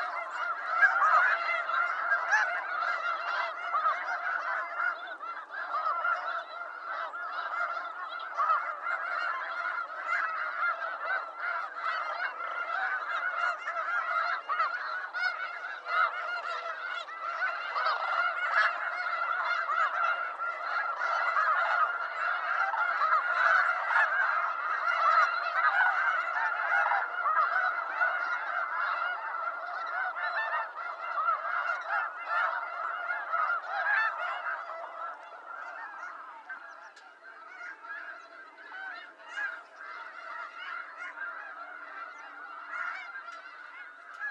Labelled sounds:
Snow Goose (Anser caerulescens)
- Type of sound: call